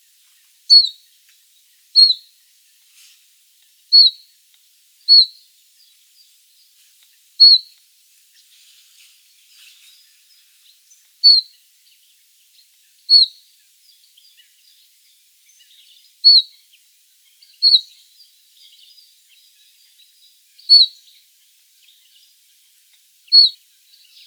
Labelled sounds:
Common Chiffchaff (Phylloscopus collybita)
- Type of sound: call